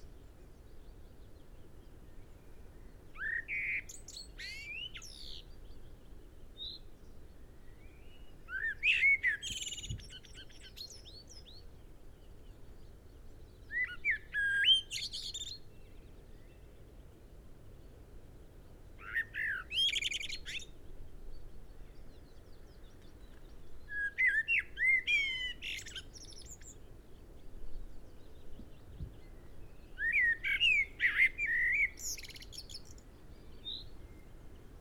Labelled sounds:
Common Blackbird (Turdus merula)
- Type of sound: song